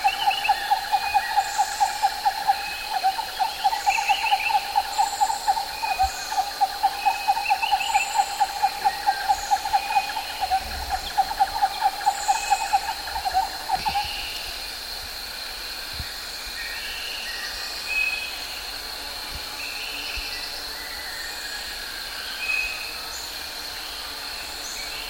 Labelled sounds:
Mountain Barbet (Psilopogon monticola)
- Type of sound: song